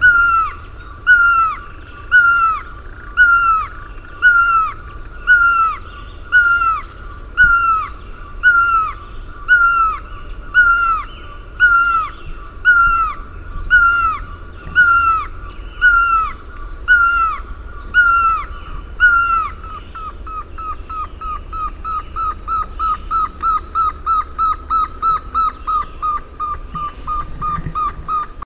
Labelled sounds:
Himalayaskjeggfugl (Megalaima virens)
- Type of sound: song